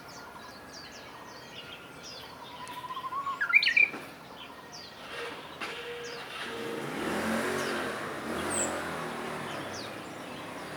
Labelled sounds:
Manchurian Bush Warbler (Horornis canturians)
- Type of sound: song